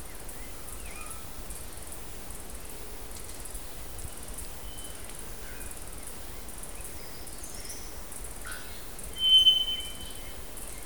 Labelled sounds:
Three-wattled Bellbird (Procnias tricarunculatus)
- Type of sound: song